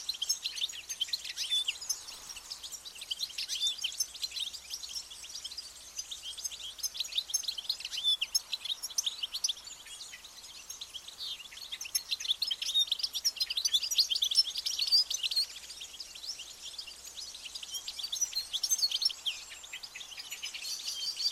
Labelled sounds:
European Goldfinch (Carduelis carduelis)